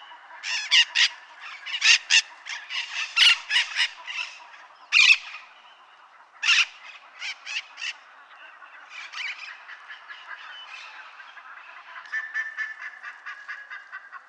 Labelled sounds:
Slender-billed Parakeet (Enicognathus leptorhynchus)
- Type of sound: call